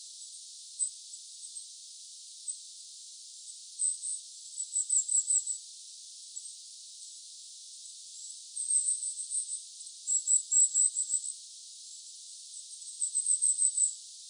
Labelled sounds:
Goldcrest (Regulus regulus)
- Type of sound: call